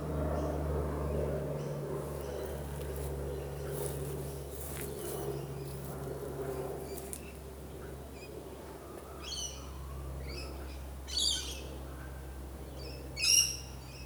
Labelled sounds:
Noisy Miner (Manorina melanocephala)
- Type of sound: call